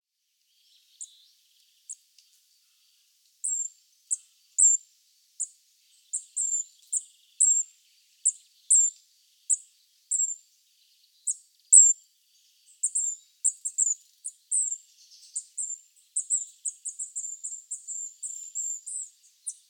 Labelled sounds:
Madeira Firecrest (Regulus madeirensis)
- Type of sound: alarm call, call
- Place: Santo da Serra T-77 (near Santo António da Serra), Madeira, Portugal
- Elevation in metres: 700
- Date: 2022-07-16 10:00